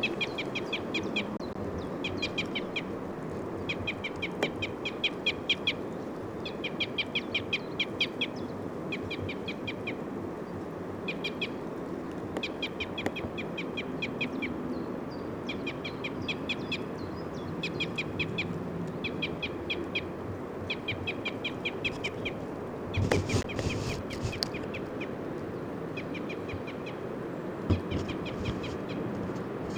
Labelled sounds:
Red Crossbill (Loxia curvirostra)
- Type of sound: call
- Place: Arrondissement de Castellane (near Saint-Julien-du-Verdon), Alpes-de-Haute-Provence, Provence-Alpes-Côte d'Azur, France
- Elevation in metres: 1300
- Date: 2022-04-07 09:00
- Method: in the hand